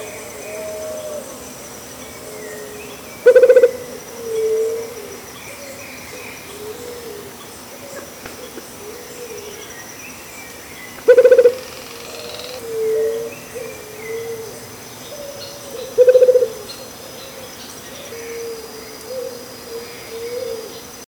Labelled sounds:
Rufous-capped Motmot (Baryphthengus ruficapillus)
- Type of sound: call